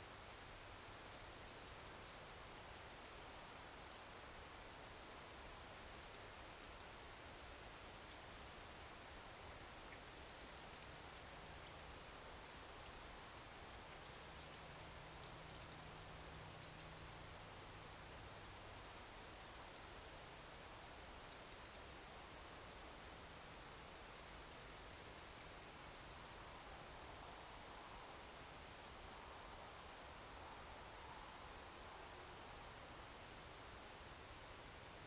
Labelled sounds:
European Robin (Erithacus rubecula)
- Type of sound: alarm call